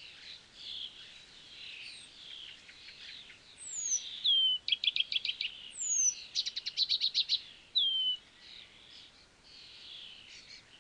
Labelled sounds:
Blyth's Reed Warbler (Acrocephalus dumetorum)
- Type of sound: song